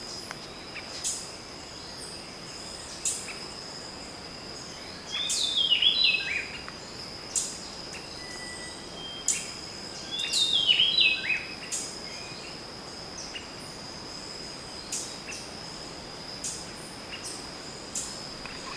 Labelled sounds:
Orange-billed Sparrow (Arremon aurantiirostris)
- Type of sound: call
- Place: Finca Las Nubes, Alta Verapaz, Guatemala
- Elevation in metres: 900
- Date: 2017-05-13 07:30